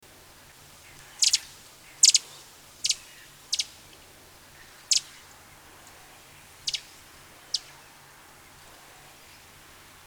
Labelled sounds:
Beautiful Sheartail (Calothorax pulcher)
- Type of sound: call
- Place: Oaxaca, El Yagul Ruins, Mexico
- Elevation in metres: 1700
- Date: 2013-04-02 17:30
- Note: natural vocalization; calls from a single female bird foraging at some flowering bushes in dense thornscrub